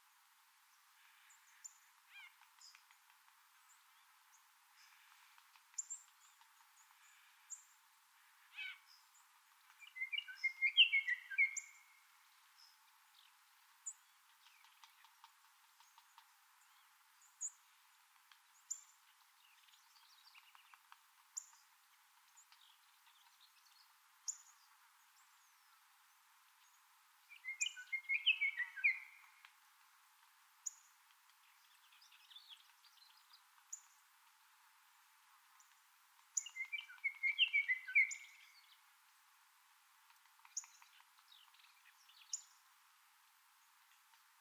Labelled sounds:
Scott's Oriole (Icterus parisorum)